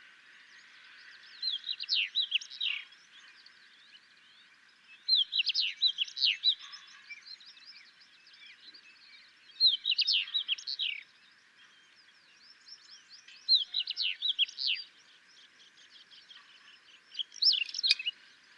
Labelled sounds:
Sykes's Lark (Galerida deva)
- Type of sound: song